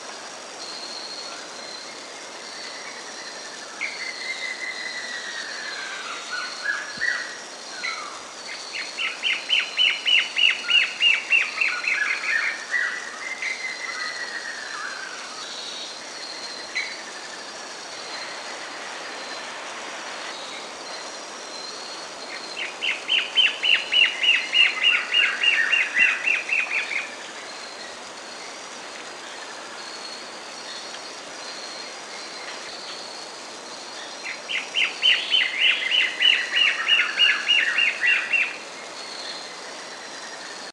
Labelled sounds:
Silvery-flanked Antwren (Myrmotherula luctuosa)
- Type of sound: song